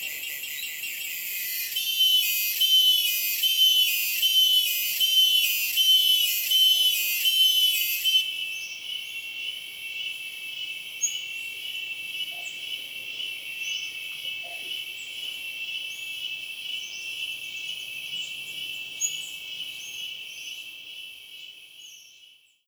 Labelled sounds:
Sao Francisco Black Tyrant (Knipolegus franciscanus)
- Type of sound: song